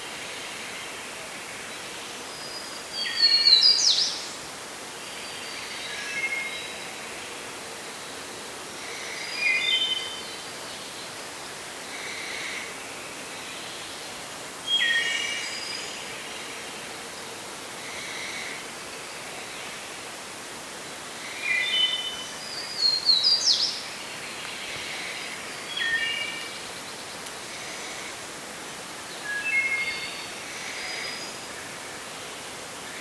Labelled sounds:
Wood Thrush (Hylocichla mustelina)
- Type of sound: song
- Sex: male
- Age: adult
- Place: Stanton, Powell County, Kentucky, United States
- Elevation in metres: 320
- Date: 2023-05-10 06:44
- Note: Bird singing from mature woodland with dense understory and steep slopes